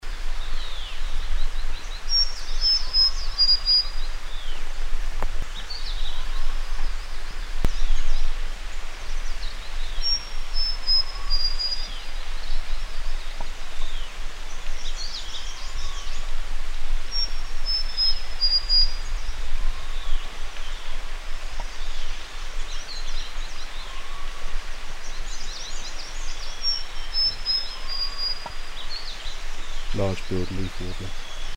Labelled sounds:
Large-billed Leaf Warbler (Phylloscopus magnirostris)
- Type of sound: song
- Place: Eaglenest Wildlife Sanctuary, Arunachal Pradesh, India
- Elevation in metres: 2600
- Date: 2011-04-22 11:00